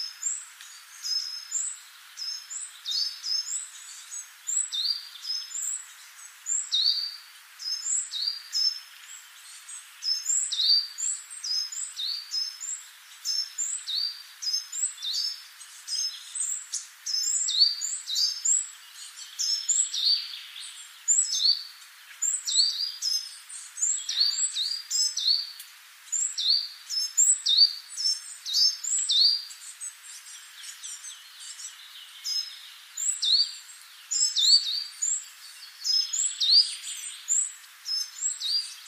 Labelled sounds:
Coal Tit (Periparus ater)
- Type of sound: call